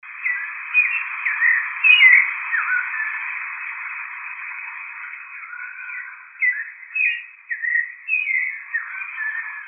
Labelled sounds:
Clay-colored Thrush (Turdus grayi)
- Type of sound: song
- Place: Monterrey, Nuevo León, Mexico
- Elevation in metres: 750
- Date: 2007-07-14 11:30